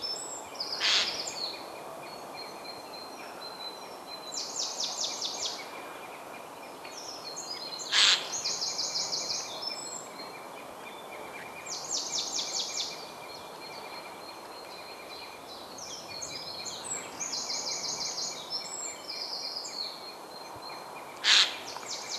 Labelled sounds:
Eurasian Jay (Garrulus glandarius)